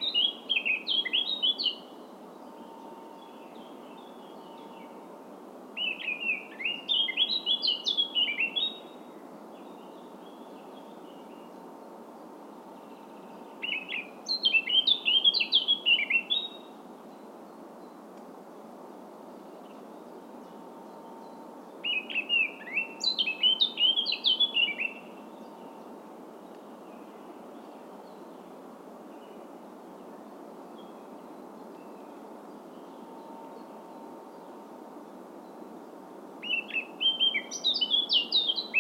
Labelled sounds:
Eurasian Blackcap (Sylvia atricapilla)
- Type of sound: song